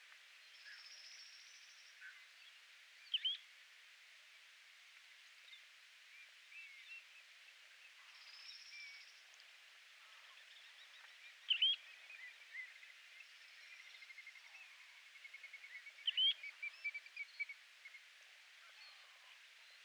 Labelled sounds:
Semipalmated Plover (Charadrius semipalmatus)
- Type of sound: call
- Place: Paredones, Ahome, Sinaloa, Mexico
- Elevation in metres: 0
- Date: 2020-07-06 07:00